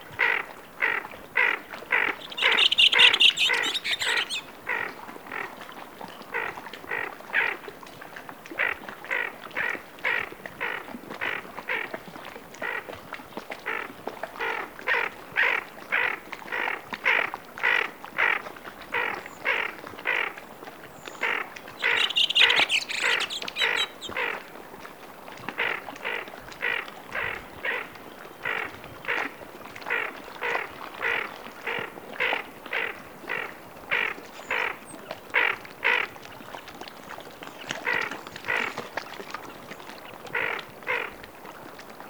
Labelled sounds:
Tufted Duck (Aythya fuligula)
- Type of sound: alarm call